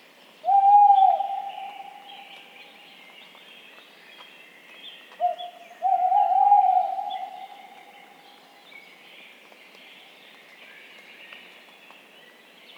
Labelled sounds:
Tawny Owl (Strix aluco)
- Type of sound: song